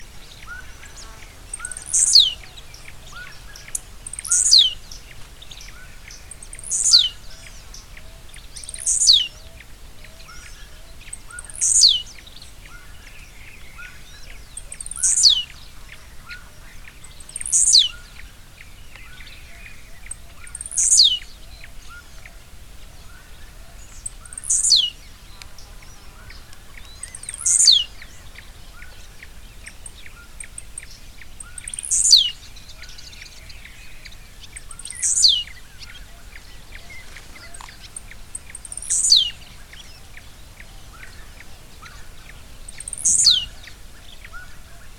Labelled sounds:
Blue-black Grassquit (Volatinia jacarina)
- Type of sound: song
- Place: Petrolina area, Pernambuco, Brazil
- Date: 2004-01-27 06:30
- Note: ID certainty 100%. (Archiv. tape 302 side B track 7 seq. A)